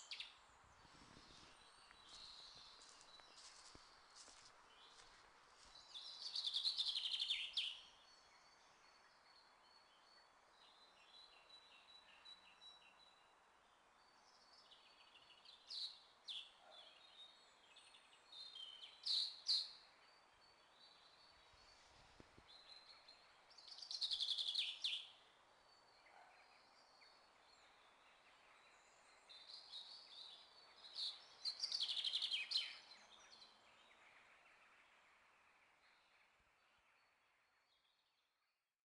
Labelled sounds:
Common Chaffinch (Fringilla coelebs)